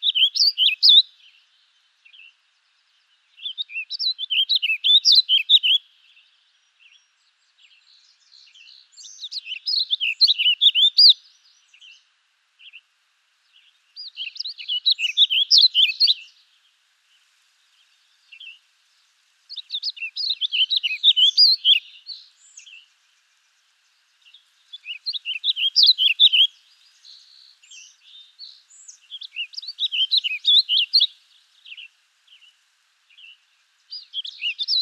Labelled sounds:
Warbling Vireo (Vireo gilvus)
- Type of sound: song